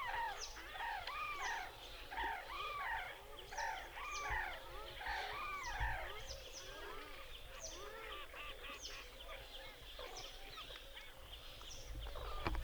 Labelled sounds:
Sarus Crane (Antigone antigone)
- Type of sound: call